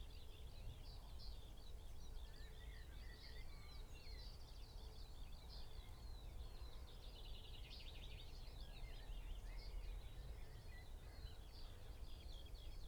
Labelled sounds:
Willow Warbler (Phylloscopus trochilus)
- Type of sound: song